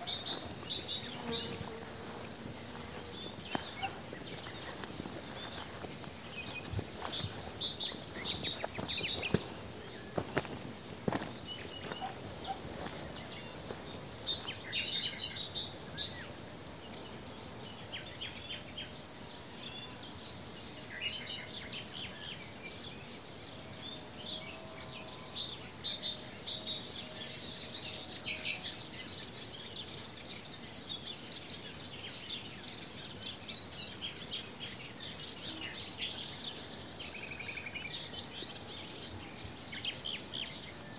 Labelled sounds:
Great Tit (Parus major)